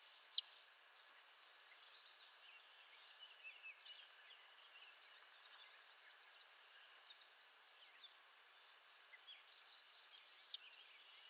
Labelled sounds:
American Yellow Warbler (Setophaga aestiva)
- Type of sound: call
- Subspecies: aestiva
- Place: Magee Marsh - boardwalk, Lucas County, Ohio, United States
- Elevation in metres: 170
- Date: 2023-05-15 12:15